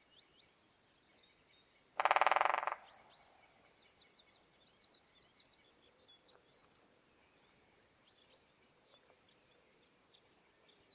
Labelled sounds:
Great Spotted Woodpecker (Dendrocopos major)
- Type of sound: drumming